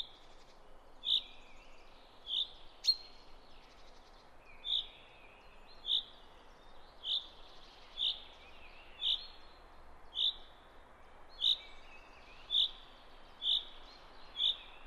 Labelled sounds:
Common Chaffinch (Fringilla coelebs)